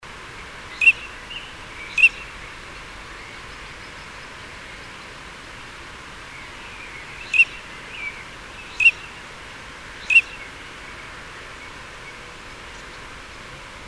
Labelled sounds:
Eurasian Teal (Anas crecca)
- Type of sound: song
- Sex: male
- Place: Warszawa (near Warsaw), Warszawa, Masovian Voivodeship, Poland
- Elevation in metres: 80
- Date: 2013-04-06 19:00